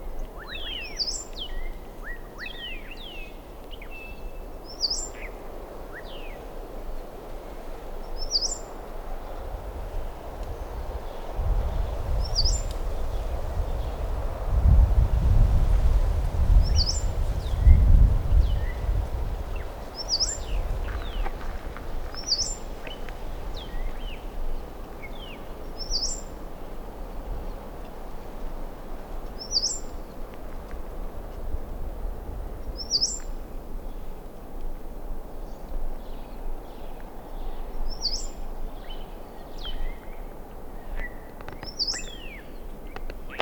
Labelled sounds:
Cabanis's Wren (Cantorchilus modestus)
- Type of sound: song
- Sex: male
- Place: Cayo, Mountain Pine Ridge Forest Reserve, Cooma Cairn Road, Belize
- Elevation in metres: 510
- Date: 2016-05-13 17:30
- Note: Sparse pine forest with dense understory. I phrase only. Same individual as XC319126, XC319128, XC319129. Field Number: BZ2016 JRS 098